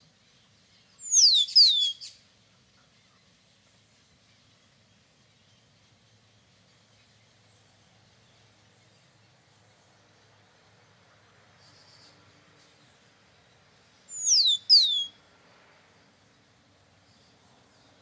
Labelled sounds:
Carib Grackle (Quiscalus lugubris)
- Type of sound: call
- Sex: male
- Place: Castries, St Lucia
- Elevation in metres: 20
- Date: 2005-07-04 08:00
- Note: display call